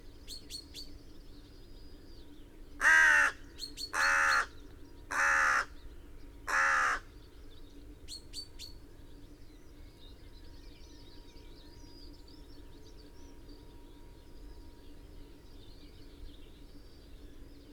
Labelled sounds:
Carrion Crow (Corvus corone)
- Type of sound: call
- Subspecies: corone
- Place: Ryedale District, (near Helperthorpe), North Yorkshire, England, United Kingdom
- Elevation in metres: 80
- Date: 2019-06-05 05:04